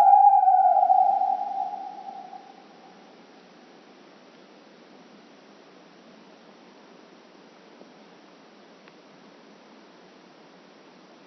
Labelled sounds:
Tawny Owl (Strix aluco)
- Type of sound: song